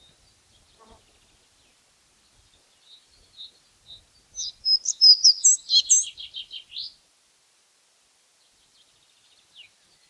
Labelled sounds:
Semicollared Flycatcher (Ficedula semitorquata)